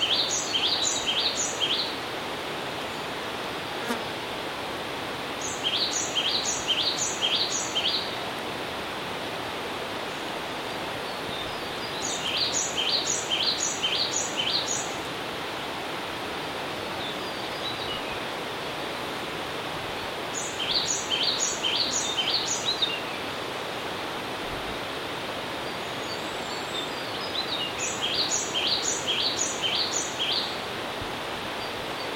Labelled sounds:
Cinereous Tit (Parus cinereus)
- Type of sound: call